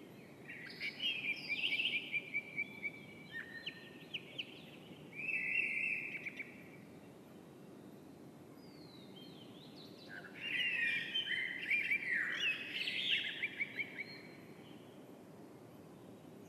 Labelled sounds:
Chinese Blackbird (Turdus mandarinus)